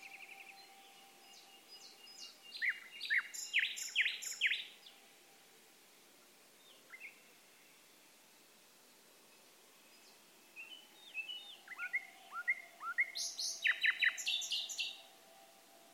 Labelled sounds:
Common Nightingale (Luscinia megarhynchos)
- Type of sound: song